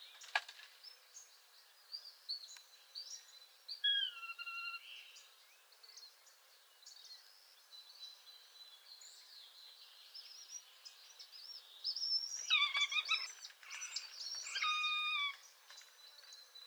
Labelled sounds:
Grey Hawk (Buteo plagiatus)
- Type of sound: call